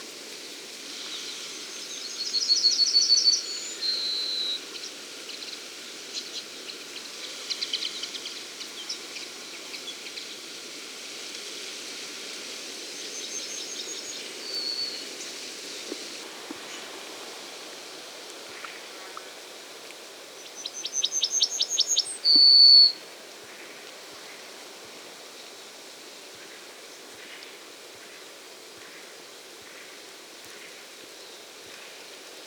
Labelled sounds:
Pine Bunting (Emberiza leucocephalos)